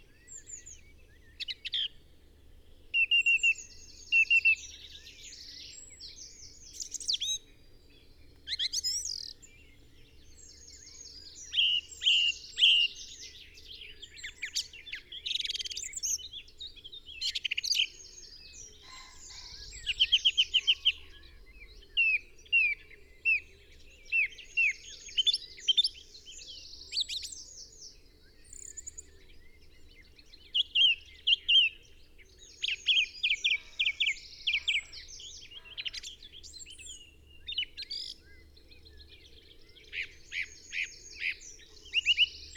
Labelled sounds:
Song Thrush (Turdus philomelos)
- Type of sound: song